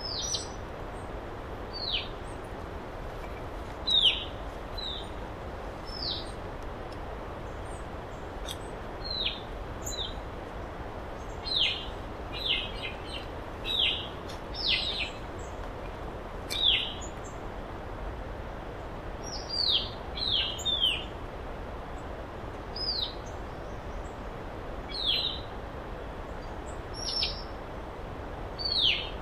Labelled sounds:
White-capped Tanager (Sericossypha albocristata)